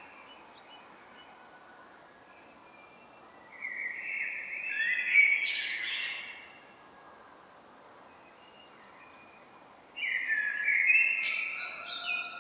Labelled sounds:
Common Blackbird (Turdus merula)